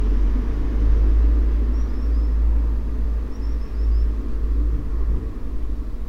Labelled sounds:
Common Sandpiper (Actitis hypoleucos)
- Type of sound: nocturnal flight call
- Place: Rosslare Harbour, Wexford, County Wexford, Ireland
- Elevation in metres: 20
- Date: 2022-07-02 03:00